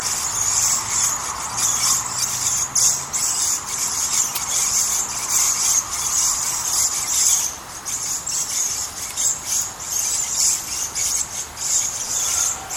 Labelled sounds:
Little Lorikeet (Parvipsitta pusilla)
- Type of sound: call
- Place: Moorooka, Australia
- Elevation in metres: 50
- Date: 2009-03-27
- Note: flocks feeding in flowering eucalypt